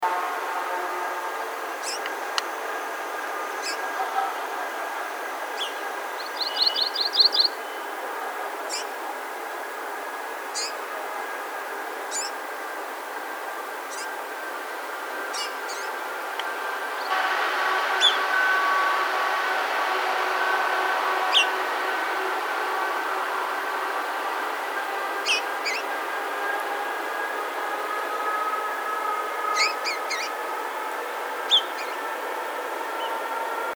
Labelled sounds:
Great Rosefinch (Carpodacus rubicilla)
- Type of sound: call
- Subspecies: severtzovi
- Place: Balang Shan Pass, Sichuan, China
- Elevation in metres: 4360
- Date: 2013-05-29 10:20